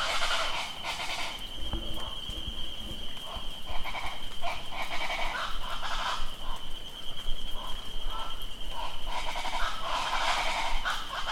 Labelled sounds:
Colombian Chachalaca (Ortalis columbiana)
- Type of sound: song